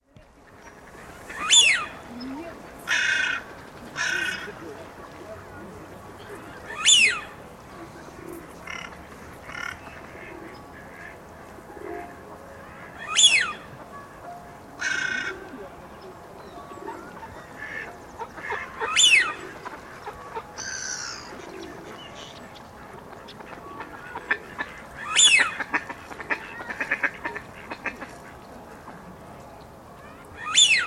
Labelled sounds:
Eurasian Wigeon (Mareca penelope)
- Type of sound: call
- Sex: male
- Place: Wrocław - Kozanów, Staw Kozanowski, Poland
- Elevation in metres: 110
- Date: 2013-12-26 11:00
- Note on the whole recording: Male call. Bird spotted on city pond (Staw Kozanowski)